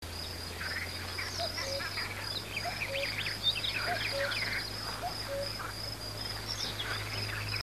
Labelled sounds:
Common Cuckoo (Cuculus canorus)
- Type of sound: song
- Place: Donões, Montalegre, Vila Real, Portugal
- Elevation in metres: 950
- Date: 2015-05-30 08:00